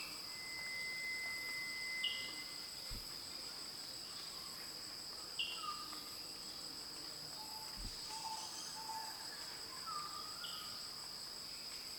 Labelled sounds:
Glossy-mantled Manucode (Manucodia ater)
- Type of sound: song
- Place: Wasur National Park, Papua, Indonesia
- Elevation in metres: 10
- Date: 2012-09-20 05:51